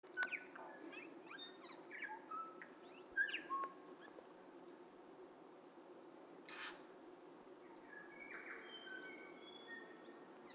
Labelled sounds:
New Zealand Bellbird (Anthornis melanura)
- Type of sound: duet
- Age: adult
- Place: Harwoods Hole, Takaka Hill, Tasman, New Zealand
- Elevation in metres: 700
- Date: 2014-04-06 14:30
- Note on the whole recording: Quiet diet between a bellbird pair, sitting no more than 6 cm apart, like they were having a quiet conversation